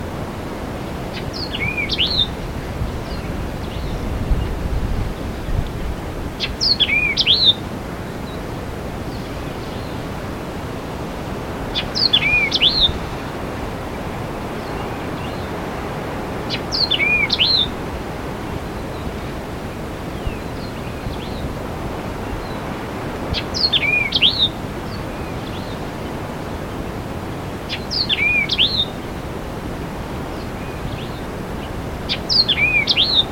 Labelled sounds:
White-eyed Vireo (Vireo griseus)
- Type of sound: song
- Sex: male
- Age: adult
- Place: Brownsville, Cameron County, Texas, United States
- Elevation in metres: 0
- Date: 1999-04-11 12:00
- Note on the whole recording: Class field trip recording